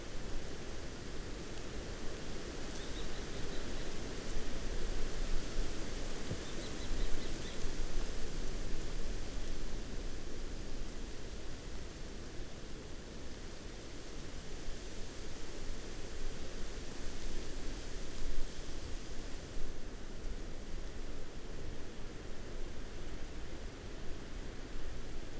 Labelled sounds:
Common Kestrel (Falco tinnunculus)
- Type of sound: call, flight call
- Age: adult
- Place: Ryedale District (near Helperthorpe), North Yorkshire, England, United Kingdom
- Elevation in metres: 80
- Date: 2020-09-16 06:58
- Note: Kestrel call ... dpa 4060s in parabolic to MixPre3 ... not edited ... background noise